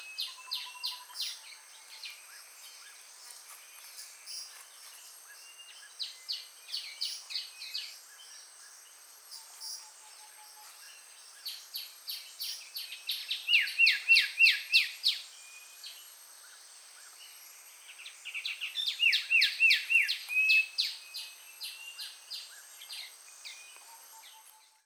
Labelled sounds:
Sooty-capped Babbler (Malacopteron affine)
- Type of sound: duet
- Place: San Kala Khiri national park, Thailand
- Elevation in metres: 100
- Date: 2023-05-20 10:00